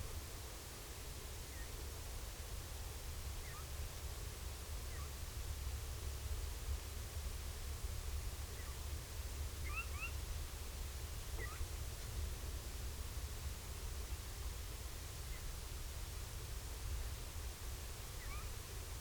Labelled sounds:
Red Knot (Calidris canutus)
- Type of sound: flight call, nocturnal flight call
- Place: Tjele, Viborg Municipality, Central Denmark Region, Denmark
- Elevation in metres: 10
- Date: 2022-08-27 23:00
- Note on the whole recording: More clear sound from 20 sec and to the end